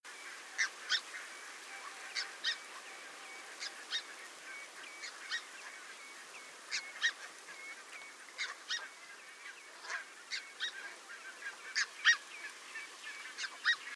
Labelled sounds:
Red-breasted Goose (Branta ruficollis)
- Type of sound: call
- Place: Buren, Ameland, Friesland, Netherlands
- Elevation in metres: 0
- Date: 2021-04-16 11:59